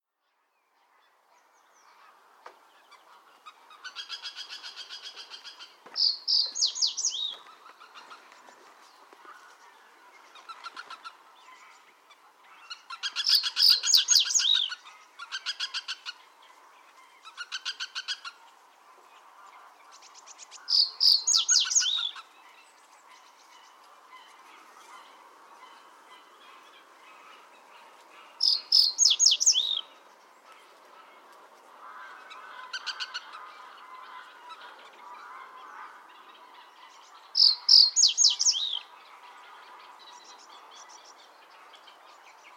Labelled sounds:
Common Reed Bunting (Emberiza schoeniclus)
- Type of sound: song
- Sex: male
- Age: adult
- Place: Hjälstaviken, Sweden
- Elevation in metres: 15
- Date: 2021-05-02 08:30
- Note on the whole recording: Adult male in song on breeding territory